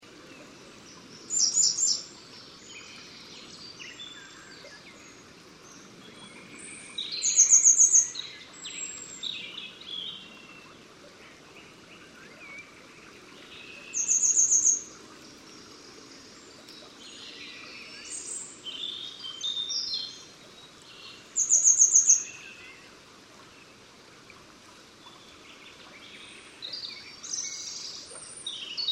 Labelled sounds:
Grey Wagtail (Motacilla cinerea)
- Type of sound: song
- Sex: male
- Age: adult
- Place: Abrera, El Baix Llobregat, Catalunya, Spain
- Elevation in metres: 100
- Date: 2022-05-08 10:00